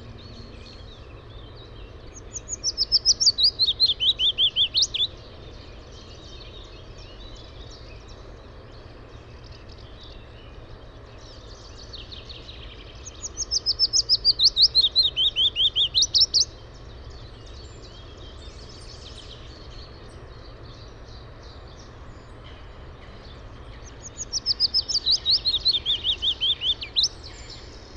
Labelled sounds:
Willow Warbler (Phylloscopus trochilus)
- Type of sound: song